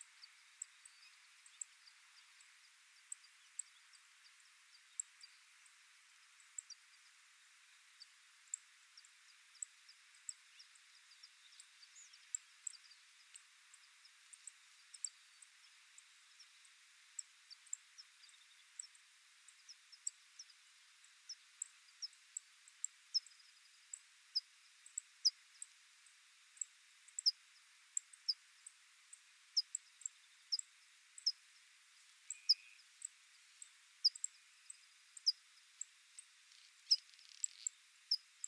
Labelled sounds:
Bell's Sparrow (Artemisiospiza belli)